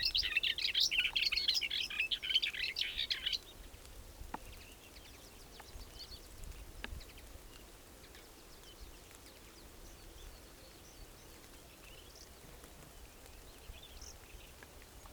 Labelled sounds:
Booted Warbler (Iduna caligata)
- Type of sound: song